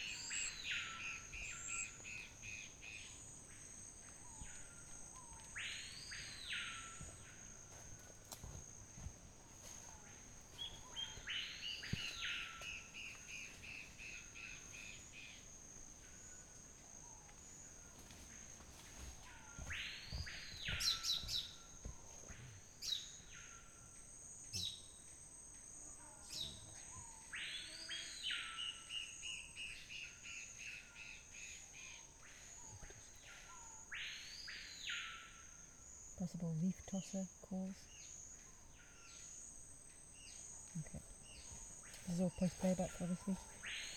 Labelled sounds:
Yellow-browed Antbird (Hypocnemis hypoxantha)
- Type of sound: song